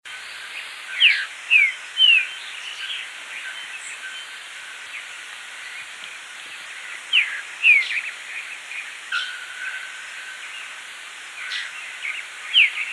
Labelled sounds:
Green-winged Saltator (Saltator similis)
- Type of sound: flight call, song
- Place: Parque Nacional de Itatiaia, Itatiaia, Rio de Janeiro, Brazil
- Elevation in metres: 1000
- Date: 1995-07-16 8:10
- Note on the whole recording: DCB 085-7, natural and after play-back, flight call at 0:25